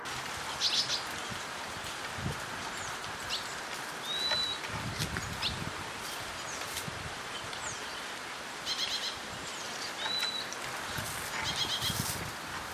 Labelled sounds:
Purple-throated Euphonia (Euphonia chlorotica)
- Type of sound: call
- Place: Parque Estadual Altamiro de Moura Pacheco, Goianápolis, Goiás, Brazil
- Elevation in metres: 800
- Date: 2022-08-06 6:28